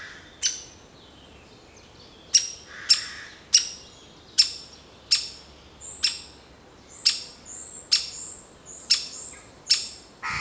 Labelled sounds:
Great Spotted Woodpecker (Dendrocopos major)